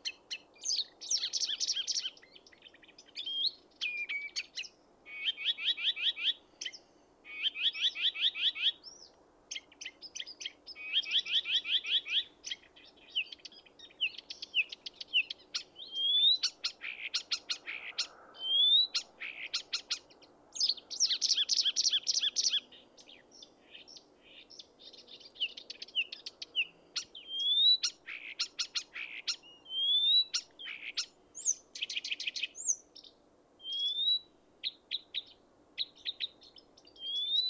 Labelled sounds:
Blyth's Reed Warbler (Acrocephalus dumetorum)
- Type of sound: song